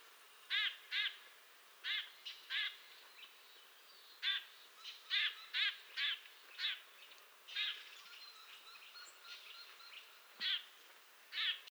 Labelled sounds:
Black-vented Oriole (Icterus wagleri)
- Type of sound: call